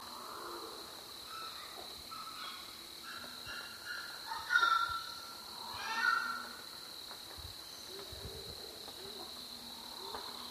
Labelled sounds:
Orange-footed Scrubfowl (Megapodius reinwardt)
- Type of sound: call
- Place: Wulur, Damar Island, Southwest Maluku, Indonesia
- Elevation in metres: 200
- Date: 2001-08-18 08:00